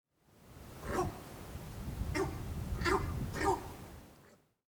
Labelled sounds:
Northern Bald Ibis (Geronticus eremita)
- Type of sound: call
- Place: Uğurcuk, Birecik, Şanlıurfa Province, Turkey
- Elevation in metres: 380
- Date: 2010-04-20 10:00
- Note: High-pass filtered. h2 + internal mics